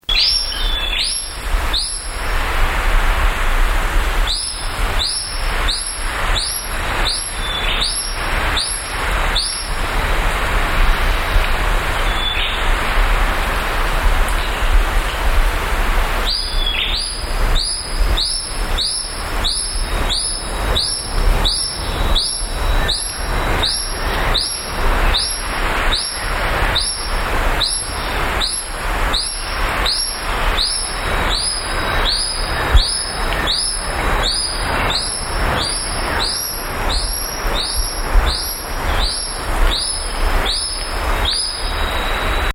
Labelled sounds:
Crested Goshawk (Accipiter trivirgatus)
- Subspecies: javanicus
- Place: Panaitan I, Banten, Java, Indonesia
- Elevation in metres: 40
- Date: 1981-06-24 09:00
- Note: single bird perched in tree